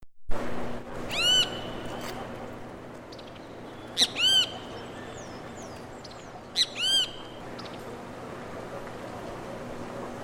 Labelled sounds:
Great Kiskadee (Pitangus sulphuratus)
- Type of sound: call
- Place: Universidad De Costa Rica, Costa Rica
- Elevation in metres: 0